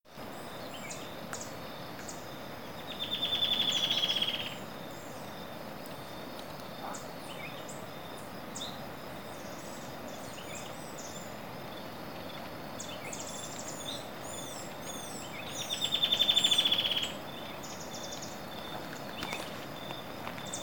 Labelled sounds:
Yellow-breasted Antwren (Herpsilochmus axillaris)
- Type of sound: song
- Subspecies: senex
- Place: El Carmen de Atrato, Chocó, Colombia
- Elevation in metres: 1900
- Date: 2018-06-13 16:45